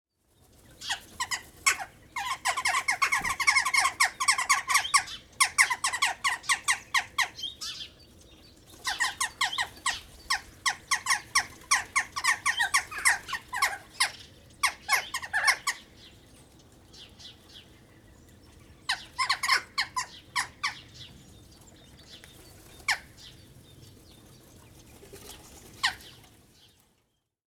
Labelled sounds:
Western Jackdaw (Coloeus monedula)
- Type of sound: call
- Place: Cordes-sur-Ciel, Tarn, Occitanie, France
- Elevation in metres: 280
- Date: 2023-03-01 07:35
- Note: High-pass filtered. r4r + stereo clippy em172